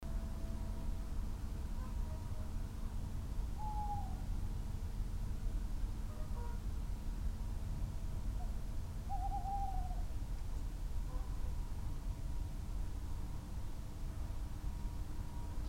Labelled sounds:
Whooper Swan (Cygnus cygnus)
- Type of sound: call, flight call
- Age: adult
- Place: Ryedale District, (near Helperthorpe), North Yorkshire, England, United Kingdom
- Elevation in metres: 70
- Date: 2020-03-16 22:40
- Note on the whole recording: Whooper swan call ... Brady mics XLR in a SASS to Zoom H5 ... not filtered ... background noise ... taken from extended recording